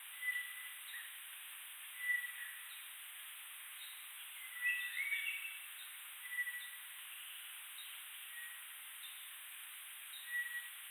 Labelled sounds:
Dark Batis (Batis crypta)
- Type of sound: call
- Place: Dibililo camp, Mafwemiro forest, Mpwapwa, Dodoma Region, Tanzania
- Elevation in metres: 1972
- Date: 2019-06-07 08:07
- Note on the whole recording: Volume increase and high pass applied using Audacity. Also, applied an aggressive Stop band filter